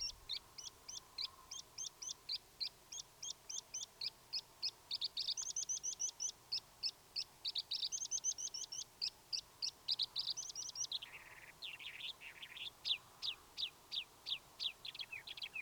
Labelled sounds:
Calandra Lark (Melanocorypha calandra)
- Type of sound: song